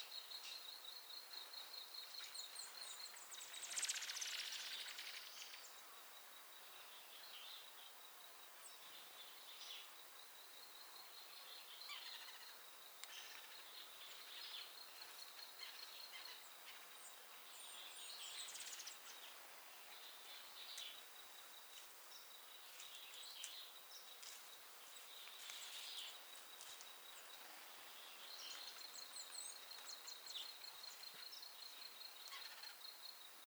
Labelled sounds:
Rufous-crowned Sparrow (Aimophila ruficeps)
- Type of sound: call